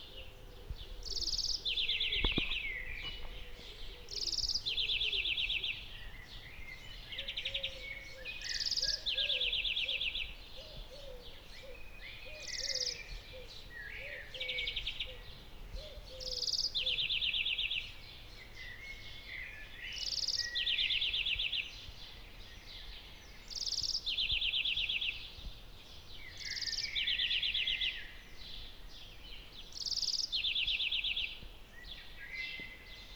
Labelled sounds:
European Greenfinch (Chloris chloris)
- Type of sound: song
- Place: Kreisfreie Stadt Speyer (near Speyer), Karlsruhe, Rheinland-Pfalz, Germany
- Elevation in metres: 100
- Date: 2022-05-08 08:49